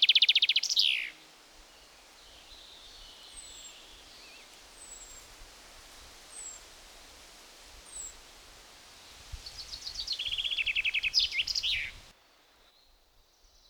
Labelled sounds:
Common Chaffinch (Fringilla coelebs)
- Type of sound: song